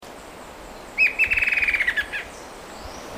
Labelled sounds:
Rufous-margined Antwren (Herpsilochmus rufimarginatus)
- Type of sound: song
- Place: Cardeal da Silva, Bahia., Brazil
- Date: 2010-09-30 8:44